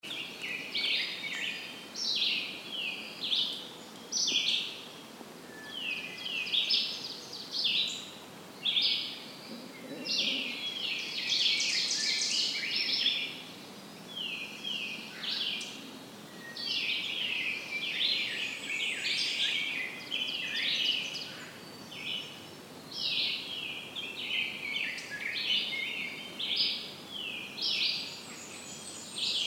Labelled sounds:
Rose-breasted Grosbeak (Pheucticus ludovicianus)
- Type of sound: song
- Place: Caroline (near Brooktondale), Tompkins County, New York, United States
- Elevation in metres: 460
- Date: 2019-06-07 09:00